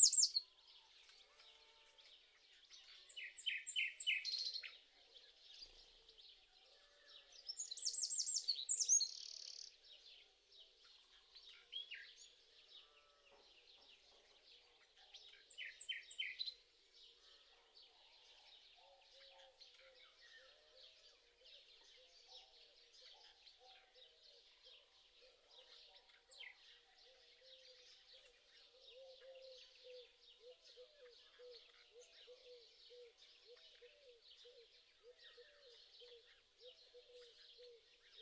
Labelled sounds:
Common Blackbird (Turdus merula)